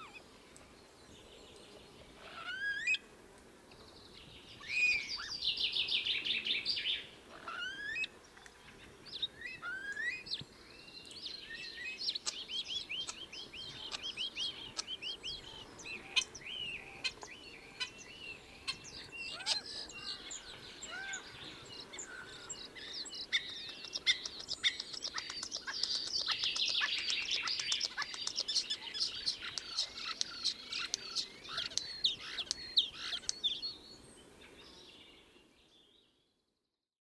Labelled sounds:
Common Starling (Sturnus vulgaris)